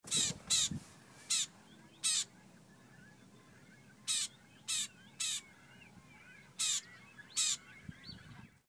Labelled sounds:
Rattling Cisticola (Cisticola chiniana)
- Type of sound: alarm call
- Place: Mjejane Private Game Reserve, Hectorspruit, Mpumalanga, South Africa
- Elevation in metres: 220
- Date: 2016-06-18 08:00
- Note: Bird calling from the top of a 1.5m thornbush, next to game drive vehicle